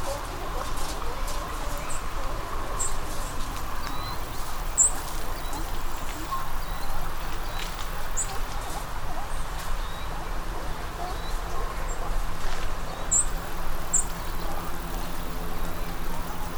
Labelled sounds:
White-crowned Sparrow (Zonotrichia leucophrys)
- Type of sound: flight call